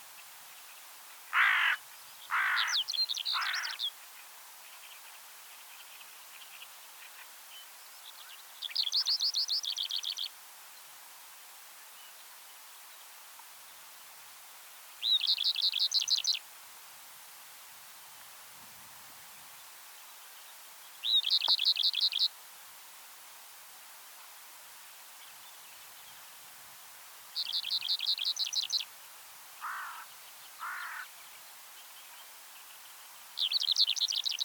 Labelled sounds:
Asian Short-toed Lark (Alaudala cheleensis)